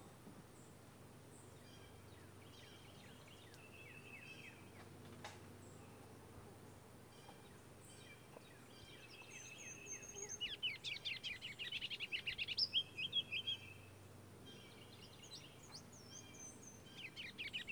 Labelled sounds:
Ruby-crowned Kinglet (Corthylio calendula)